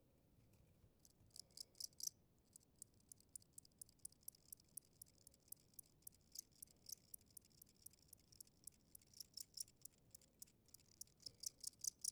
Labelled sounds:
Two-spotted Cricket (Gryllus bimaculatus)
- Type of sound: calling song
- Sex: male
- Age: adult
- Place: (Castilla y León: Avila) at bridge Rio Tiétar, 3 km S Ramacastañas 18 july 2019 loc 1, Spain
- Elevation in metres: 375
- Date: 2019-07-20 07:45
- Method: studio recording
- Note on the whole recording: other species from other localities, leg R.Kleukers, B.Odé, L.Willemse